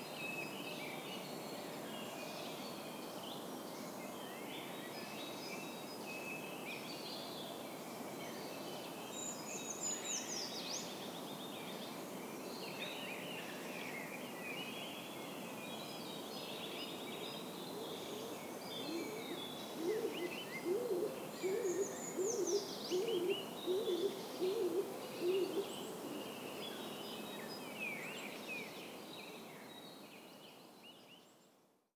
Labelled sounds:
Stock Dove (Columba oenas)
- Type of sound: song